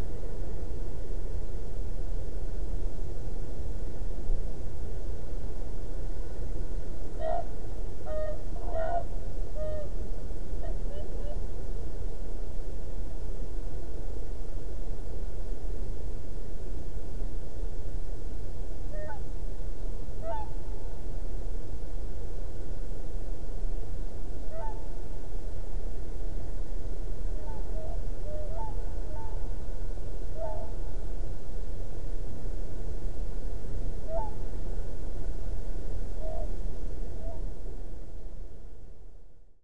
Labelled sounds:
Whooper Swan (Cygnus cygnus)
- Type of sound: nocturnal flight call